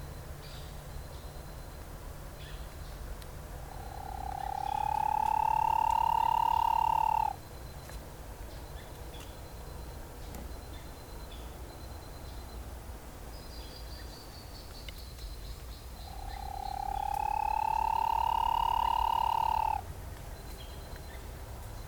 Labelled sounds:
White-breasted Tapaculo (Eleoscytalopus indigoticus)
- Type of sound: song